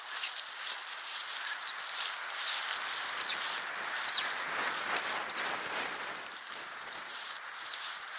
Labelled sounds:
Richard's Pipit (Anthus richardi)
- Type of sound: flight call
- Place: Morieux, Côtes-d'Armor, Bretagne, France
- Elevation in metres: 10
- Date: 2021-01-20 12:00